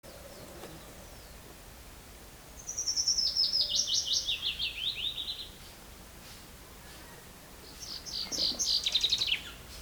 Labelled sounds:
Willow Warbler (Phylloscopus trochilus)
- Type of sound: song
- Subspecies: acredula
- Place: Vorotynsky District, Nizhny Novgorod Oblast, Russian Federation
- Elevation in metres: 60
- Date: 2018-05-12 08:00